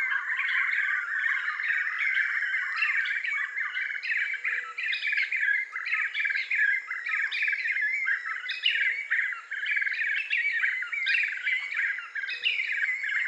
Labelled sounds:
Black-fronted Nunbird (Monasa nigrifrons)